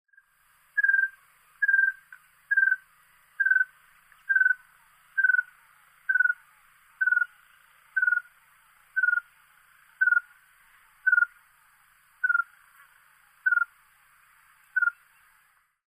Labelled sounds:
Yellow-fronted Tinkerbird (Pogoniulus chrysoconus)
- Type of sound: song
- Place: Bawku West, Upper East Region, Ghana
- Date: 2022-03-14 09:00